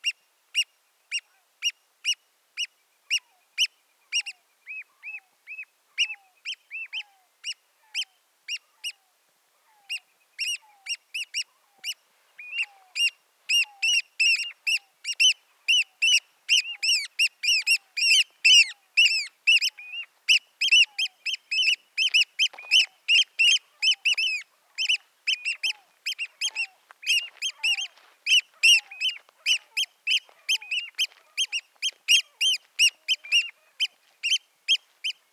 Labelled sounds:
Eurasian Oystercatcher (Haematopus ostralegus)
- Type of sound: alarm call, call, flight call
- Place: Arnarstapi, Iceland
- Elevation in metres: 30
- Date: 2018-08-14 08:00